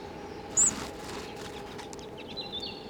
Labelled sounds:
Hawfinch (Coccothraustes coccothraustes)
- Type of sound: call, flight call
- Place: Marly-le-Roi, Yvelines, Île-de-France, France
- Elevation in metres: 130
- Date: 2018-03-17 09:00